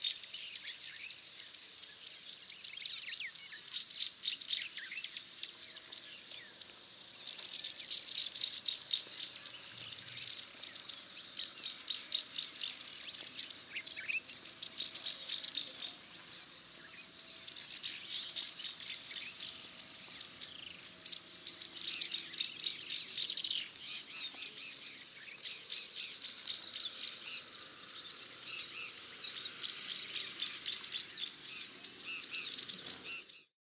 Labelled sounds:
Grey-headed Silverbill (Spermestes griseicapilla)
- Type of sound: call